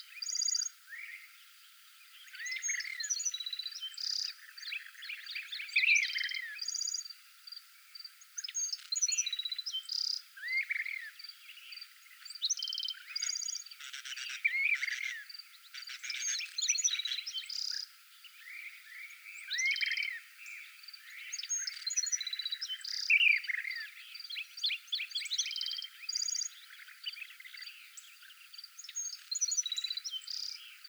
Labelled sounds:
Black-throated Sparrow (Amphispiza bilineata)
- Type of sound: song